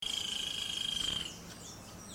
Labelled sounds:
Golden-olive Woodpecker (Colaptes rubiginosus)
- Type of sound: song
- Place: Guatapé, Antioquia, Colombia
- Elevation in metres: 1900
- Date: 2014-01-06 07:23